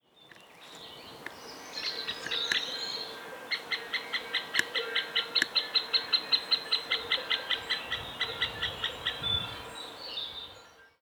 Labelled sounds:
Middle Spotted Woodpecker (Dendrocoptes medius)
- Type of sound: call
- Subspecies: medius
- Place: Ribagorza/Ribagorça (near Sesué), Huesca, Aragón, Spain
- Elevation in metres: 1100
- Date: 2021-04-04 12:30